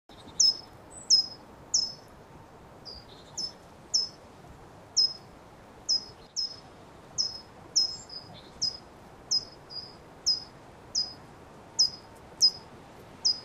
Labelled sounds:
Short-toed Treecreeper (Certhia brachydactyla)
- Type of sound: call
- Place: Dahme-Spreewald (near Heidesee), Brandenburg, Germany
- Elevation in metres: 40
- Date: 2017-10-06 14:50